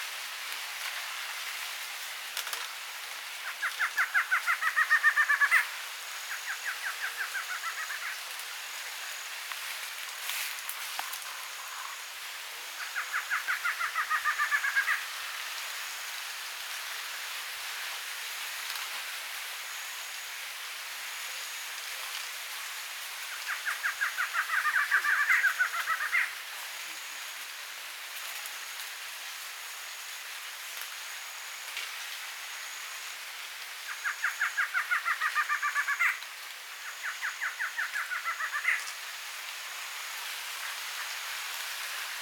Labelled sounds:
Barred Antshrike (Thamnophilus doliatus)
- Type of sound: call
- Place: Pañacocha (near El Retiro), Shushufindi, Sucumbíos, Ecuador
- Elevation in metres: 220
- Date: 2023-06-29 09:30